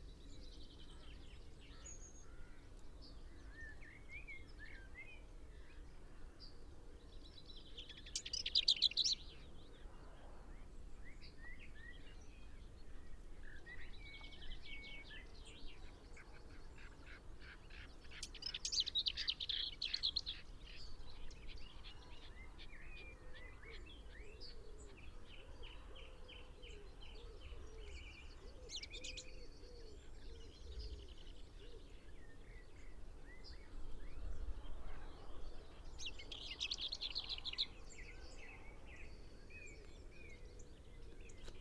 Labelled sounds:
Lesser Whitethroat (Curruca curruca)